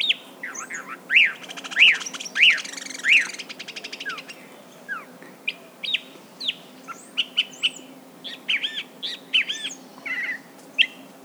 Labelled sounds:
Ocellated Thrasher (Toxostoma ocellatum)
- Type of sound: song